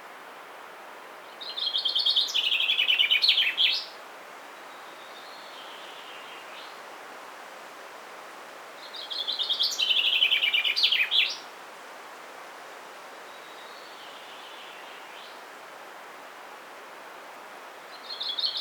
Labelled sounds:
Common Chaffinch (Fringilla coelebs)
- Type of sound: song